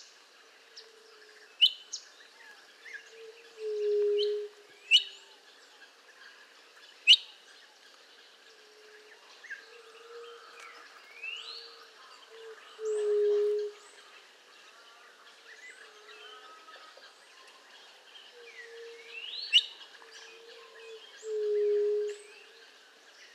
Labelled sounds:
Streak-backed Oriole (Icterus pustulatus)